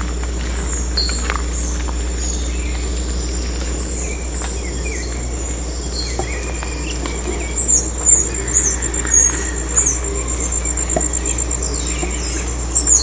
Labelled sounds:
Rufous-tailed Hummingbird (Amazilia tzacatl)
- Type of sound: song